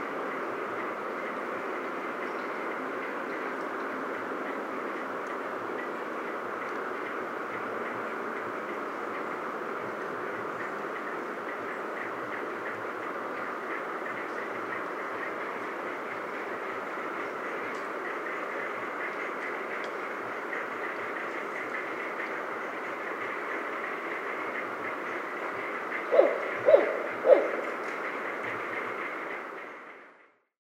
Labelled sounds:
Rufous-legged Owl (Strix rufipes)
- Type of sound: song